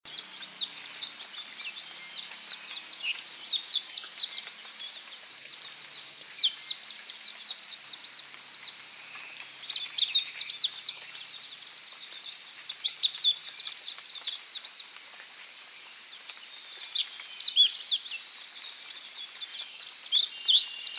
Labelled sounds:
Warbling White-eye (Zosterops japonicus)
- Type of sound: dawn song
- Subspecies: vulcani
- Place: New Bataan, Compostela Valley, Davao Region, Philippines
- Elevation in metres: 1100
- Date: 2020-02-15 05:32